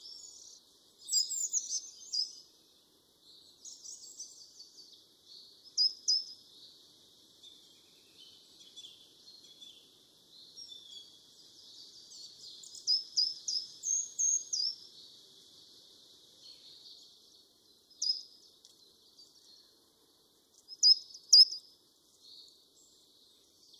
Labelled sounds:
Short-toed Treecreeper (Certhia brachydactyla)